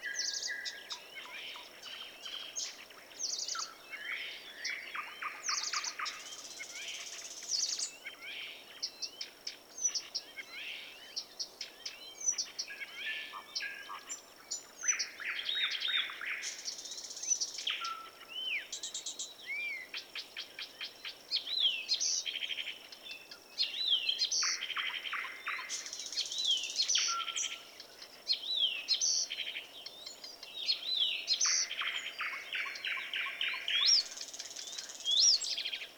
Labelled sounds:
Blyth's Reed Warbler (Acrocephalus dumetorum)